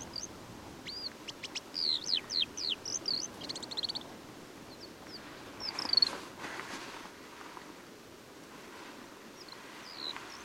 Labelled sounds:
Ground Tit (Pseudopodoces humilis)